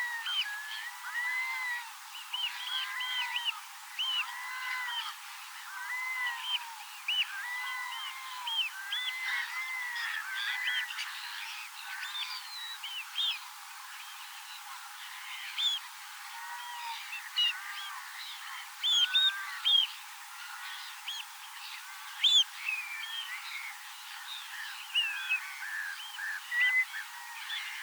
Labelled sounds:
European Herring Gull (Larus argentatus)